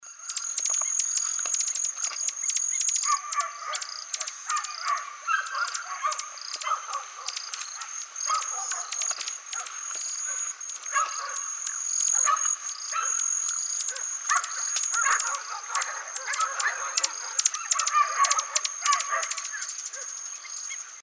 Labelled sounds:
Short-tailed Woodstar (Myrmia micrura)
- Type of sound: call
- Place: Aguas Verdes, Tumbes dept., Peru
- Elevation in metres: 10
- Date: 2009-06-01 07:05
- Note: One of two female-plumaged bird perched within shrub amid mangroves. Some super-annoying dogs ruin the quality of the recording, unfortunately